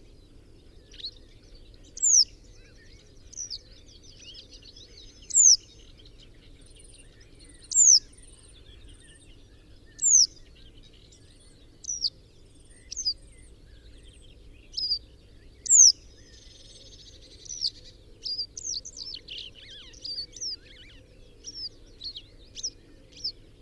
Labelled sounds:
Western Yellow Wagtail (Motacilla flava)